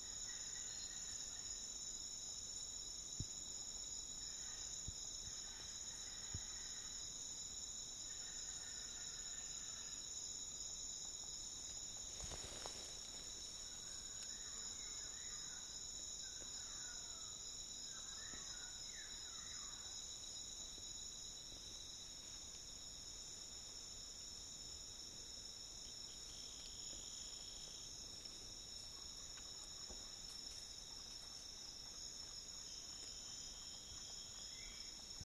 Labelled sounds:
Southern Mealy Amazon (Amazona farinosa)
- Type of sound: song